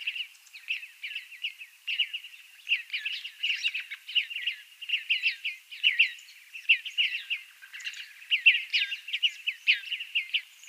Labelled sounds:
Western Bluebird (Sialia mexicana)
- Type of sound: call